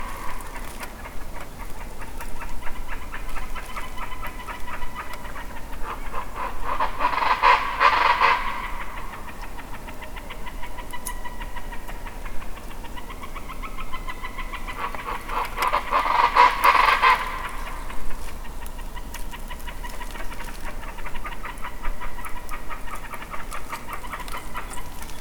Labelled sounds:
West Mexican Chachalaca (Ortalis poliocephala)
- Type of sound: song
- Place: Amatlán de Quetzalcóatl, Tepoztlán, Morelos, Mexico
- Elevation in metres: 1700
- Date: 2019-03-12 18:00